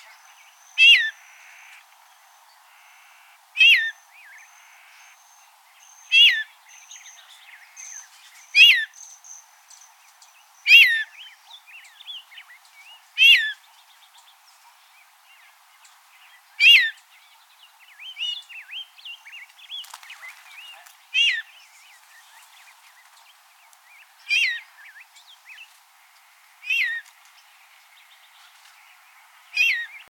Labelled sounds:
Black-headed Grosbeak (Pheucticus melanocephalus)
- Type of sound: call